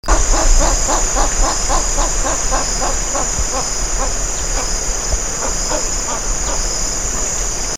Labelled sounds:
Rufescent Tiger Heron (Tigrisoma lineatum)
- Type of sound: call
- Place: PROCOSARA, PN San Rafael, Paraguay
- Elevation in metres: 300
- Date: 2007-03-23